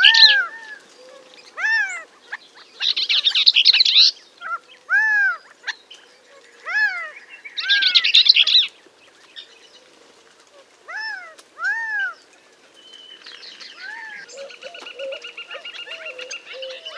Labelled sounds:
Gambel's Quail (Callipepla gambelii)